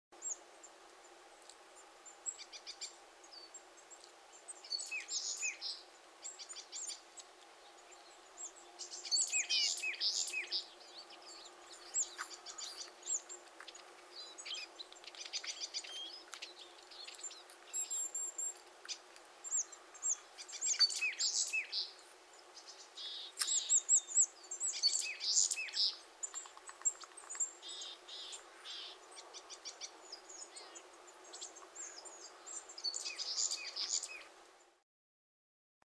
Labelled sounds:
Willow Tit (Poecile montanus)
- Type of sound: call
- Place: Gmina Lipowiec Kościelny, mławski, mazowieckie, Poland
- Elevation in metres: 150
- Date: 2017-02-13 09:00